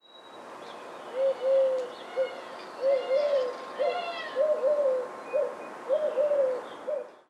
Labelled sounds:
Eurasian Collared Dove (Streptopelia decaocto)
- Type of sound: flight call, song
- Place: Montpellier, Hérault, Languedoc-Roussillon, France
- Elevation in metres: 50
- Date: 2020-04-08 08:30
- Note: Noise reduction